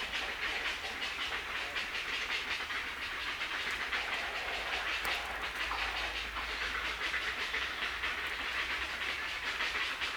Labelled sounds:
Grey Heron (Ardea cinerea)